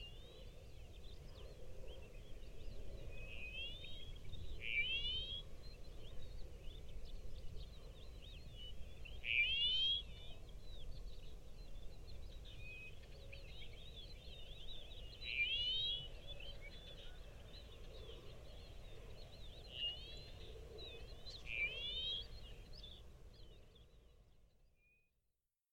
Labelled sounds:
Dupont's Lark (Chersophilus duponti)